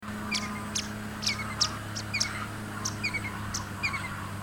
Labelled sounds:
Paddyfield Pipit (Anthus rufulus)
- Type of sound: call
- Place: Kinta Wetlands, nr Ipoh, Perak, Malaysia
- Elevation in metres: 20
- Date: 2009-11-23 11:00
- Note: calls from several birds whilst foraging on short grass alongside lake. Some calls in flight, others just prior to short flight